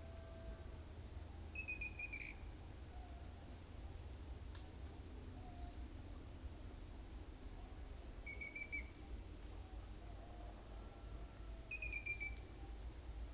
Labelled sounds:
'Maranhao-Piaui' Pygmy Tyrant (Myiornis sp)